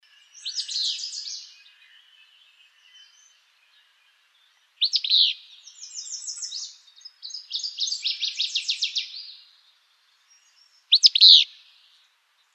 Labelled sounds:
Willow Flycatcher (Empidonax traillii)
- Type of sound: song
- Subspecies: brewsteri
- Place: Trout Creek, Wells Gray Provincial Park, British Columbia, Canada
- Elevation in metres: 700
- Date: 2014-06-28 08:28